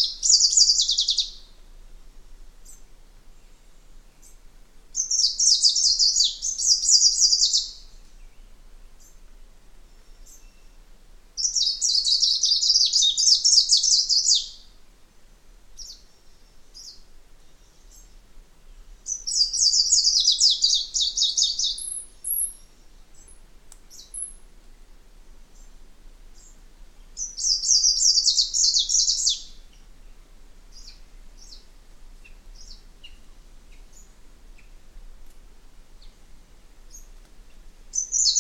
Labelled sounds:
Greenish Warbler (Phylloscopus trochiloides)
- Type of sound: song